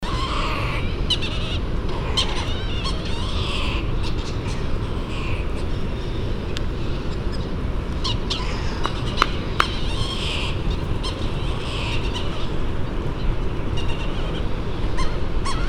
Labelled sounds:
Bonin Petrel (Pterodroma hypoleuca)
- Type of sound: call, flight call, song
- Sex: female, male
- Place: Sand Island Midway Atoll, United States
- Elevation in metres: 10
- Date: 2012-03-12 22:00
- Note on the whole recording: Bonin petrel soundscape ... many flight calls